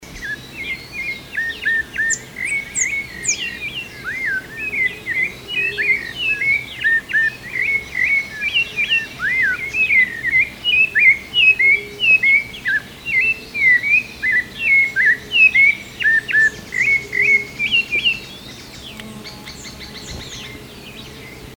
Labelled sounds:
Rufous-bellied Thrush (Turdus rufiventris)
- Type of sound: song
- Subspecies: rufiventris
- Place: Salta: Gallinato, 1370 m, Argentina
- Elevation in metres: 1370
- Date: 2022-12-31 06:07